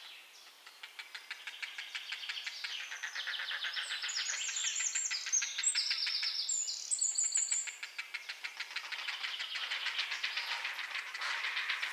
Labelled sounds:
Grey Heron (Ardea cinerea)